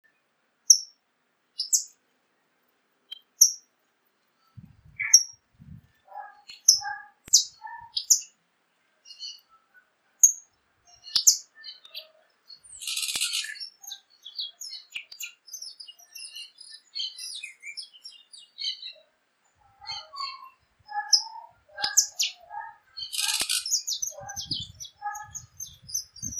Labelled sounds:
Saffron Finch (Sicalis flaveola)
- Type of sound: song
- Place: Reserva do Setor Sítio de Recreio Caraíbas-Goiânia, Goiás, Brazil
- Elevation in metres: 750
- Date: 2017-12-02 09:00